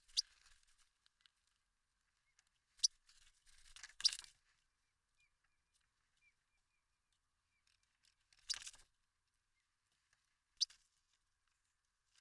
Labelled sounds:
Audubon's Warbler (Setophaga auduboni)
- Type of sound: call
- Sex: male
- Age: adult
- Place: Topolobampo, Ahome, Sinaloa, Mexico
- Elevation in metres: 0
- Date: 2020-03-03 09:00
- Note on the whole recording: bird in studio, Male second year moulting to alternate plumage